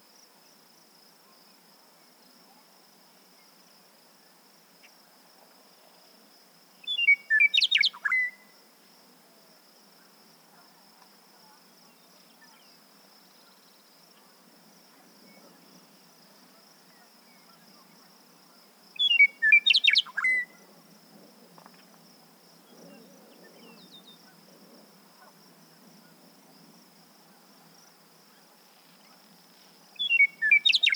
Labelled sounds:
Western Meadowlark (Sturnella neglecta)
- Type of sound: song